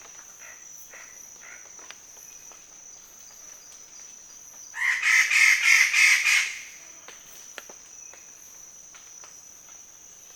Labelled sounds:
Standardwing (Semioptera wallacii)
- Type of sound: song